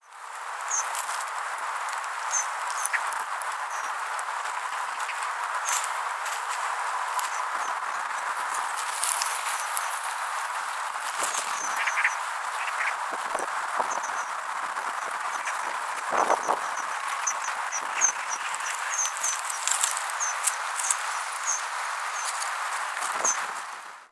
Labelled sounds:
Pallas's Rosefinch (Carpodacus roseus)
- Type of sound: call
- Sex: male
- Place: West Daejeon, South Korea
- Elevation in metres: 60
- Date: 2013-03-02 10:01
- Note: Calls of two subadult males on the ground prior to flight near riverbank. Windy conditions. Recording heavily filtered